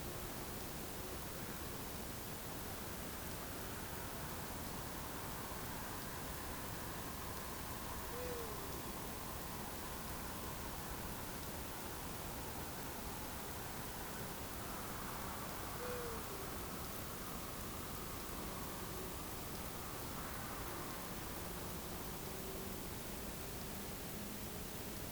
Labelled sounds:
Long-eared Owl (Asio otus)
- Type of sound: song